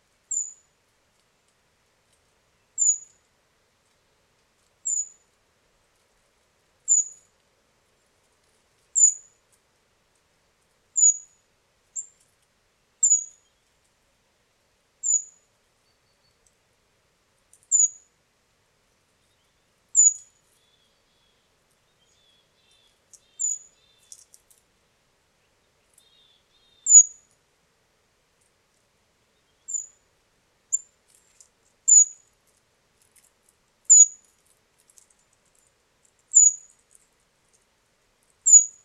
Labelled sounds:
Eurasian Treecreeper (Certhia familiaris)
- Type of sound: call